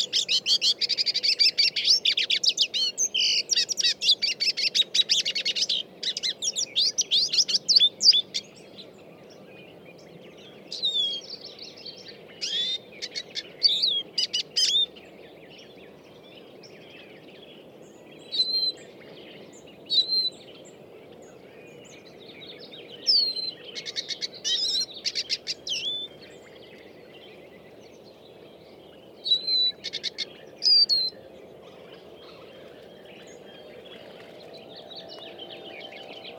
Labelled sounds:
Lesser Goldfinch (Spinus psaltria)
- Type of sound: song